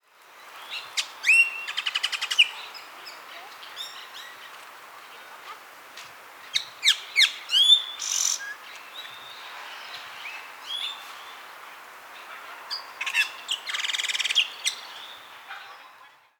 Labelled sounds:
Austral Blackbird (Curaeus curaeus)
- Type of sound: call
- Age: adult
- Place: Parque San Borja, Santiago, Región Metropolitana, Chile
- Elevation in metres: 550
- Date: 2020-08-19 10:30
- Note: ZOOM0006 - Tordo - Contact Call.wav